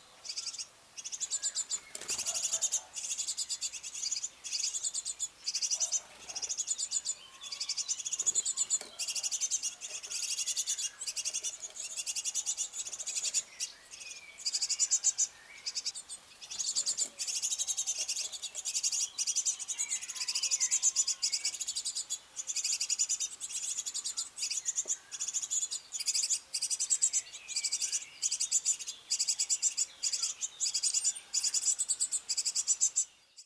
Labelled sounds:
Great Tit (Parus major)
- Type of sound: begging call